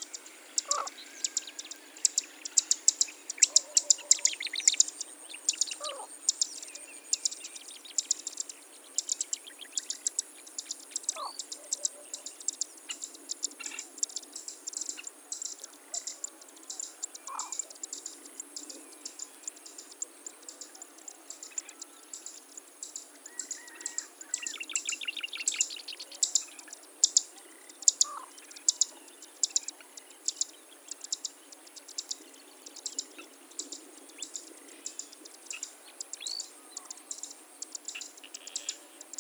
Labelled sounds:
Zitting Cisticola (Cisticola juncidis)